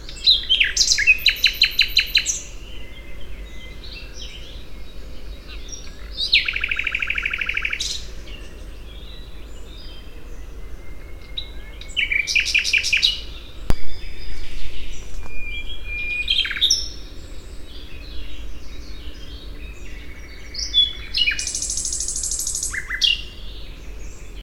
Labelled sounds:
Common Nightingale (Luscinia megarhynchos)
- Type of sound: song